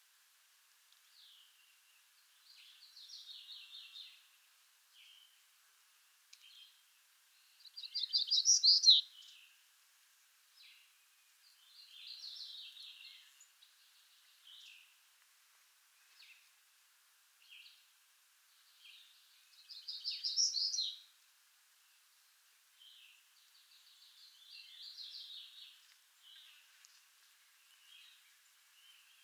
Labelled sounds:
Black-throated Grey Warbler (Setophaga nigrescens)
- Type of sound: song